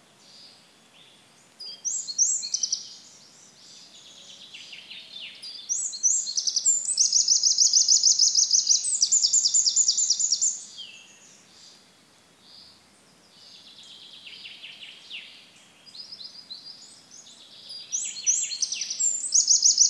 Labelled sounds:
Eurasian Wren (Troglodytes troglodytes)
- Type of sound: song